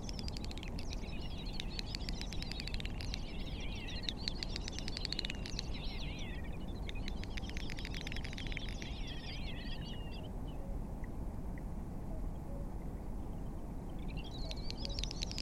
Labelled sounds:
Great Snipe (Gallinago media)